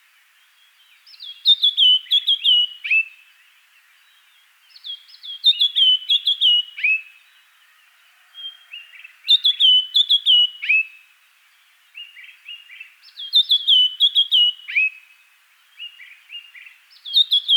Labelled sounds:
White-browed Scrub Robin (Cercotrichas leucophrys)
- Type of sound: song